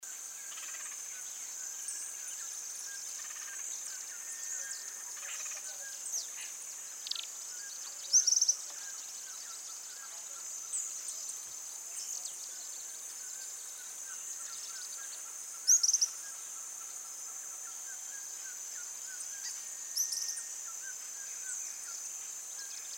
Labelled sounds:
Band-rumped Swift (Chaetura spinicaudus)
- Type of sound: call
- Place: Sarakreek, Brokopondo, Suriname
- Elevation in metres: 60
- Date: 2017-11-24 18:21
- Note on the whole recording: Hundreds of band-rumped swifts flying at mid-altitude, or sometimes very low (wing beats can be heard when flying by) around dusk